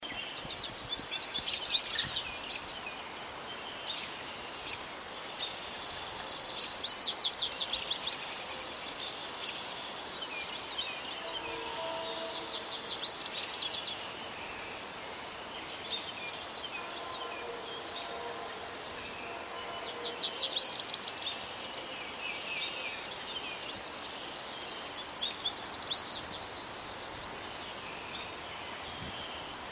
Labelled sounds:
American Goldfinch (Spinus tristis)
- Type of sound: song
- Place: Road near Croton Point Park, Croton, New York, United States
- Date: 2013-05-04 08:45